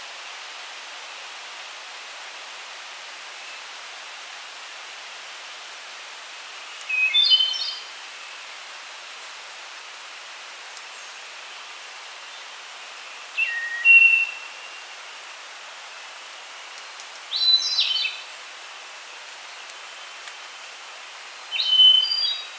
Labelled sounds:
Ruddy-capped Nightingale-Thrush (Catharus frantzii)
- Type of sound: song